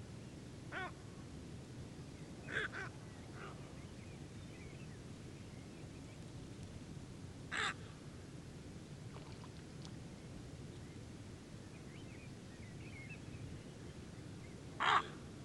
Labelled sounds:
Little Egret (Egretta garzetta)
- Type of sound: flight call